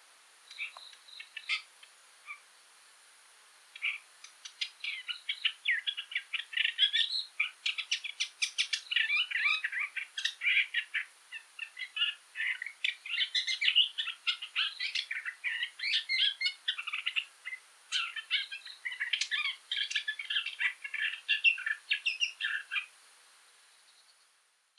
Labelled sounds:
Thick-billed Warbler (Arundinax aedon)
- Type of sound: song